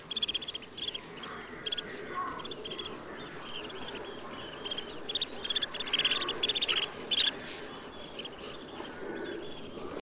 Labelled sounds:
Snow Bunting (Plectrophenax nivalis)
- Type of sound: flight call
- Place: Kugelbake, Cuxhaven, Niedersachsen, Germany
- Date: 2017-02-18